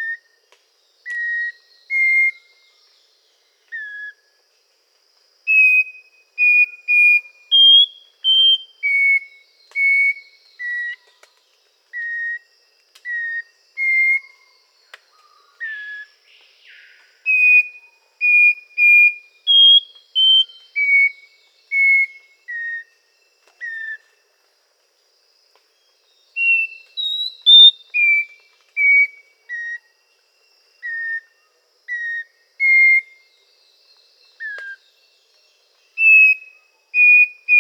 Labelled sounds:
Southern Nightingale-Wren (Microcerculus marginatus)
- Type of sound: song